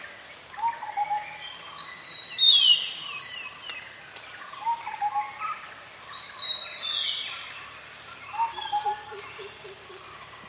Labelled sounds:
Southern Hill Myna (Gracula indica)
- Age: adult
- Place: Gonikoppal, Kodagu, Karnataka, India
- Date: 2012-08-05